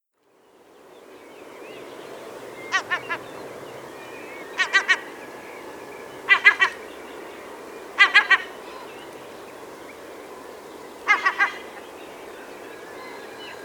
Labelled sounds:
Yellow-legged Gull (Larus michahellis)
- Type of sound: flight call
- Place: Cavallino-Treporti, Venezia, Veneto, Italy
- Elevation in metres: 0
- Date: 2012-04-22 05:30